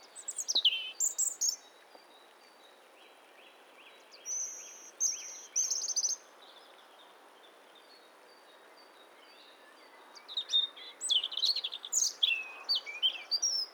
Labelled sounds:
European Robin (Erithacus rubecula)
- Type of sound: song